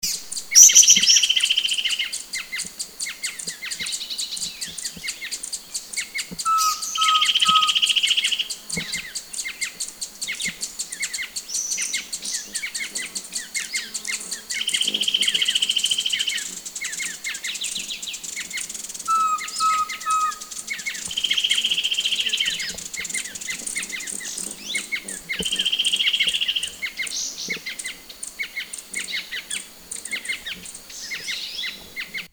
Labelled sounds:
Violet-capped Woodnymph (Thalurania glaucopis)
- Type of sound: song
- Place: Porto Seguro, Bahia, Brazil
- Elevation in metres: 80
- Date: 2016-09-07 06:30
- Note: FCF01832 - Fonoteca Casa da Floresta